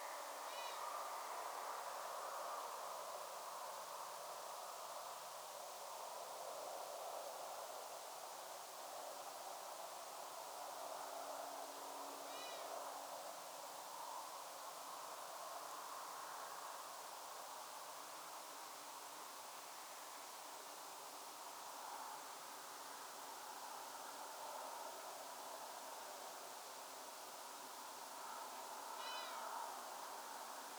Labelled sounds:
Long-eared Owl (Asio otus)
- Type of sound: song
- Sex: female
- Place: Hov, Uppsala, Uppsala län, Sweden
- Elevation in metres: 30
- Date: 2024-03-07 18:30